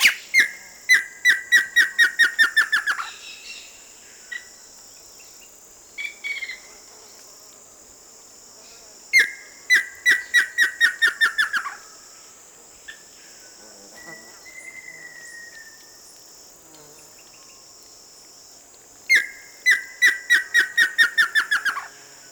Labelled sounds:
White-lined Antbird (Myrmoborus lophotes)
- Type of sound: song